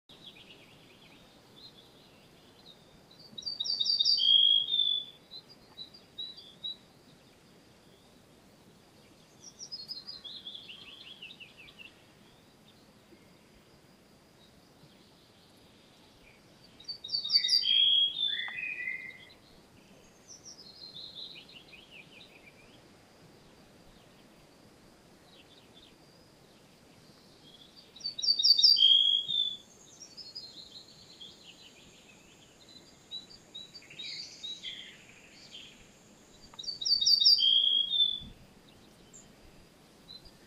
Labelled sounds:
Ortolan Bunting (Emberiza hortulana)
- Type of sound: song
- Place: Dahme-Spreewald (near Heidesee), Brandenburg, Germany
- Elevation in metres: 60
- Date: 2019-05-23 13:32